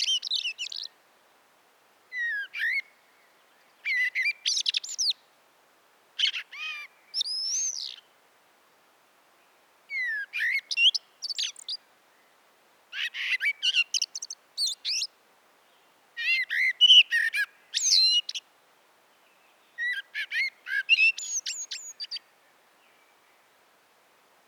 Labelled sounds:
Common Blackbird (Turdus merula)
- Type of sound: song